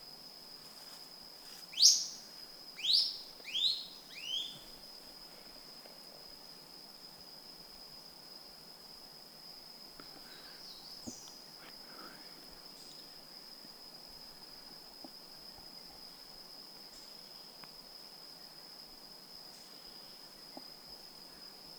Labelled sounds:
Olivaceous Woodcreeper (Sittasomus griseicapillus)
- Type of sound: call